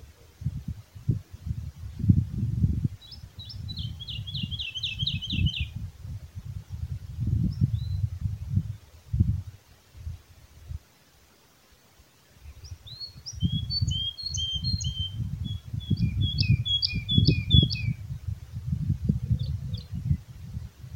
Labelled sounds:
Woodlark (Lullula arborea)
- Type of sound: song